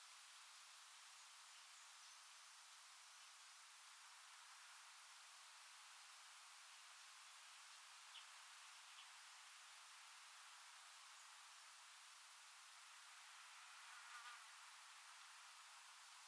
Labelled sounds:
Noisy Scrubbird (Atrichornis clamosus)
- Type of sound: song